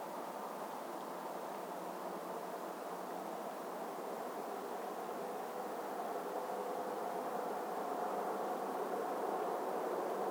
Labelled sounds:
Tawny Owl (Strix aluco)
- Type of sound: song